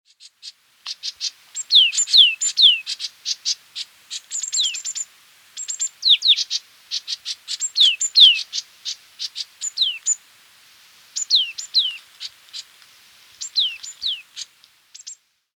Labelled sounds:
Green-backed Tit (Parus monticolus)
- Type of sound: call
- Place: Naini Tal, India
- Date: 1997-01-31